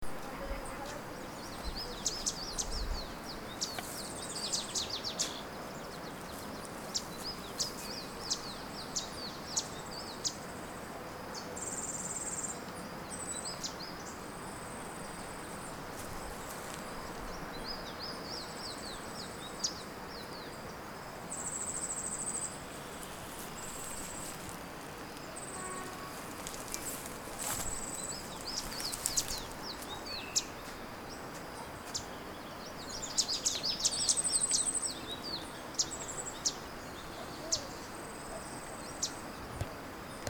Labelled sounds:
Mangrove Warbler (Setophaga petechia)
- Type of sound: call
- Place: Cerro El Volador, Medellin, Antioquia, Colombia
- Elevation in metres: 1500
- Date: 2014-11-09 15:58